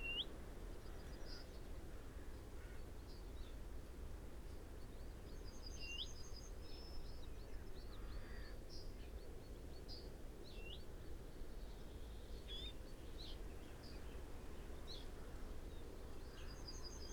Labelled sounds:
Willow Warbler (Phylloscopus trochilus)
- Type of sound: call